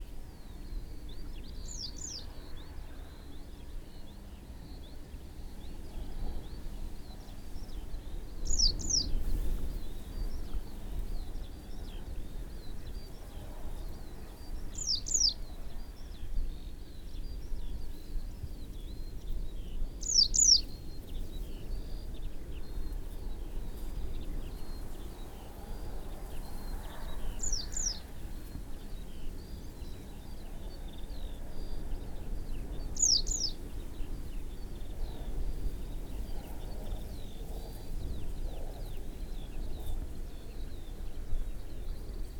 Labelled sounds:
Western Yellow Wagtail (Motacilla flava)
- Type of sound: call
- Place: Ryedale District (near Helperthorpe), North Yorkshire, England, United Kingdom
- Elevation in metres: 100
- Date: 2016-05-29 08:25